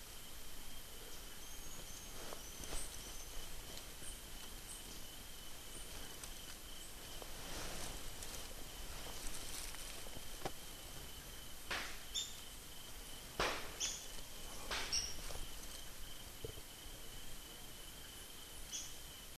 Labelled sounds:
Montane Foliage-gleaner (Anabacerthia striaticollis)
- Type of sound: call